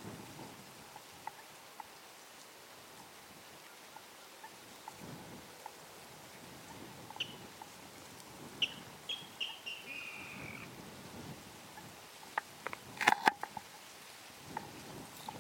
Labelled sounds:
Water Rail (Rallus aquaticus)
- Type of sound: song